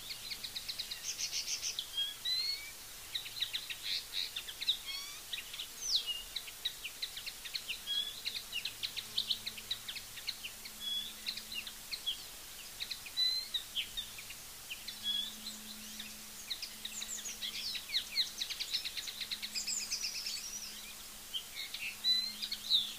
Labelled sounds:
Common Linnet (Linaria cannabina)